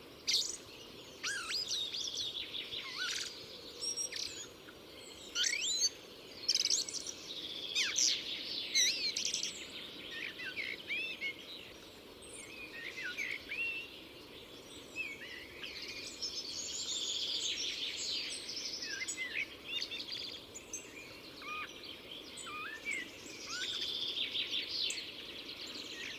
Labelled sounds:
Common Blackbird (Turdus merula)